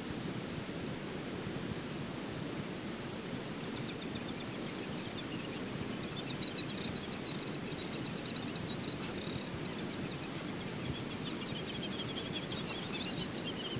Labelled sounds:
Great Snipe (Gallinago media)
- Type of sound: song